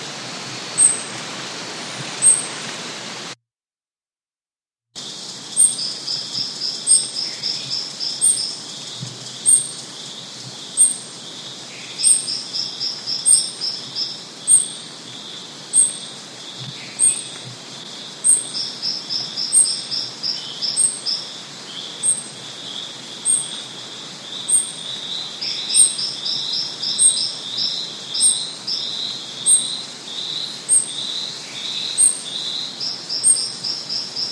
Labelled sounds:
Gould's Jewelfront (Heliodoxa aurescens)
- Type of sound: Song